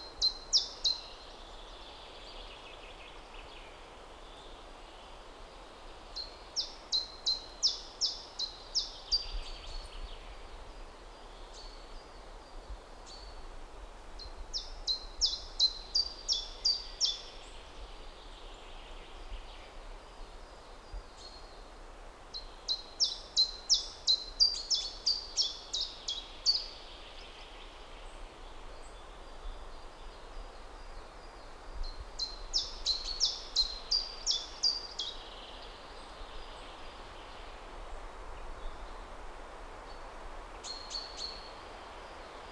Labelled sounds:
Common Chiffchaff (Phylloscopus collybita)
- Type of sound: song